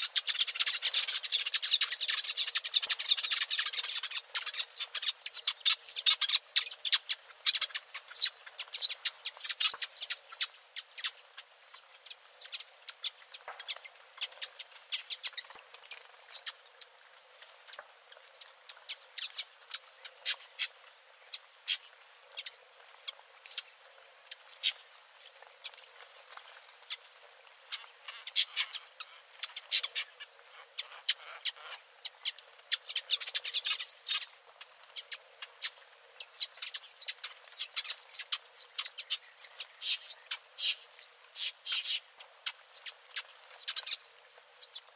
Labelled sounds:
Black-headed Weaver (Ploceus melanocephalus)